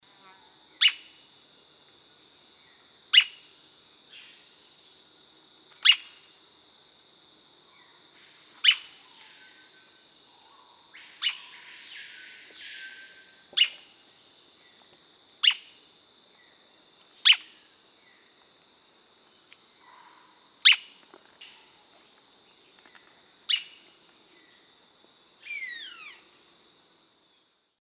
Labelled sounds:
Black-headed Antbird (Percnostola rufifrons)
- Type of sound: call
- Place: Serra do Navio, AP, Brazil
- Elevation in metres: 125
- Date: 2000-12-01 09:06
- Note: Terra firme forest. Two different calls. The short calls were definitely by a female Black-headed Antbird. The final, downslurred call was probably by the same bird